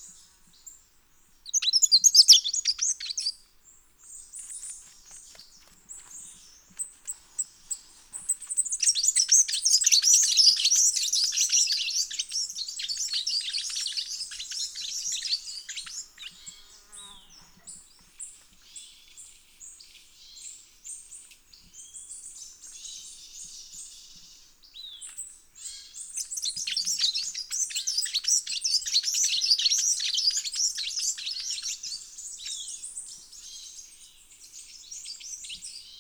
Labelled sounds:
Yellow-thighed Finch (Pselliophorus tibialis)